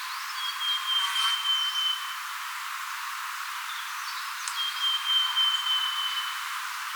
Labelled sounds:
Willow Tit (Poecile montanus)
- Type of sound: song
- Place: Baikal Ringing Station, Tankhoy, Irkutsk, Russian Federation
- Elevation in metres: 440
- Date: 2018-06-06 11:43